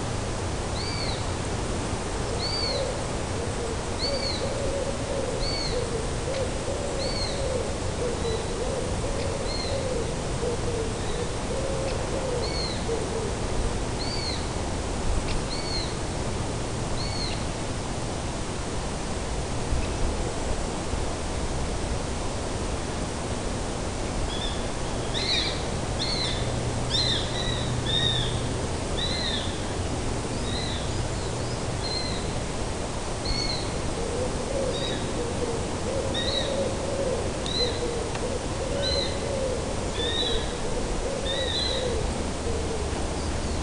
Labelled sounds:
Eurasian Sparrowhawk (Accipiter nisus)
- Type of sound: begging call